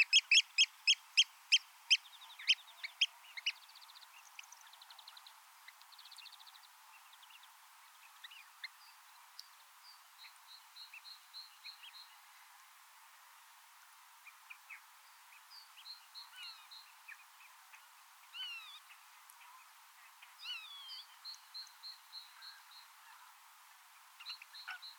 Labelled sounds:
Eurasian Oystercatcher (Haematopus ostralegus)